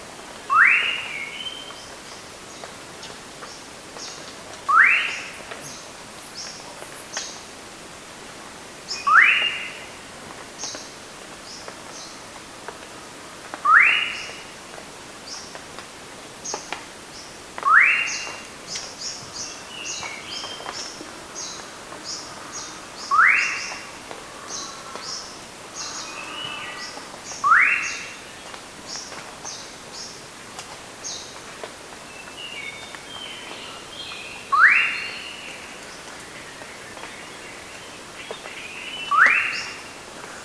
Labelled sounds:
Fülleborn's Boubou (Laniarius fuelleborni)
- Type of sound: call
- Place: Dibililo camp, Mafwemiro forest, Mpwapwa, Dodoma Region, Tanzania
- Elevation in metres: 1972
- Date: 2019-06-23 06:52